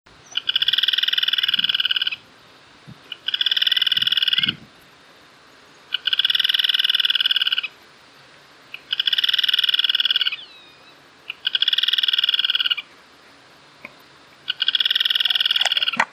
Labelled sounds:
Yellow-chinned Spinetail (Certhiaxis cinnamomeus)
- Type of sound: song
- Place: Piscicultura - Goiânia, Goiânia, Goiás, Brazil
- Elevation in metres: 700
- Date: 2017-07-05 11:20